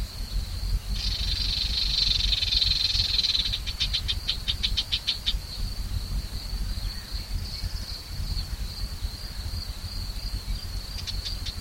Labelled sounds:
Barred Warbler (Curruca nisoria)